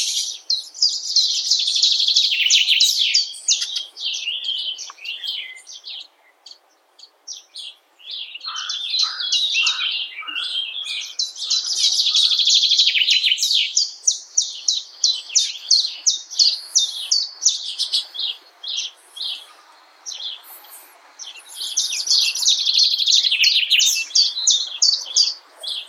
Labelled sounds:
Common Chiffchaff (Phylloscopus collybita)